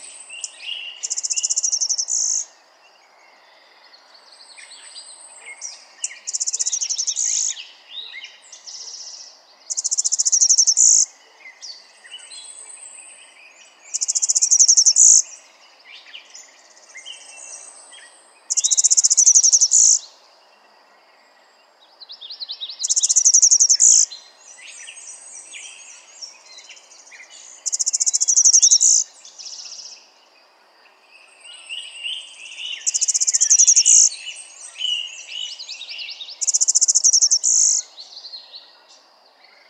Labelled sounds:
Blue-winged Warbler (Vermivora cyanoptera)
- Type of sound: song